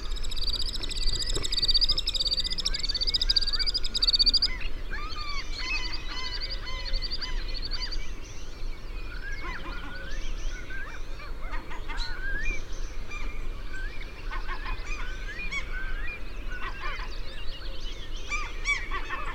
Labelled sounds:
Common Sandpiper (Actitis hypoleucos)